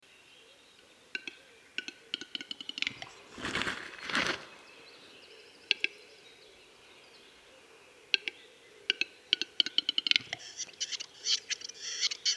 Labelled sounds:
Western Capercaillie (Tetrao urogallus)
- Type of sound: song
- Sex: male
- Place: Yremossen, Hjo, Västergötland, Sweden
- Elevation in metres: 220
- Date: 2014-04-20 05:40
- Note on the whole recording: Displaying